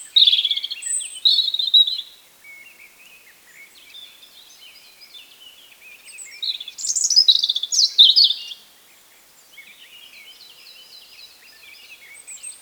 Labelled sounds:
European Robin (Erithacus rubecula)
- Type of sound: song